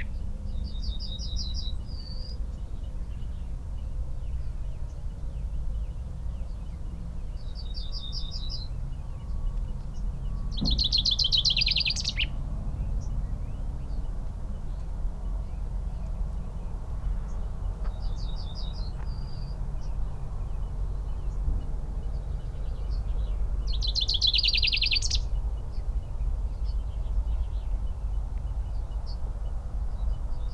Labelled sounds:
Common Chaffinch (Fringilla coelebs)
- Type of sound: song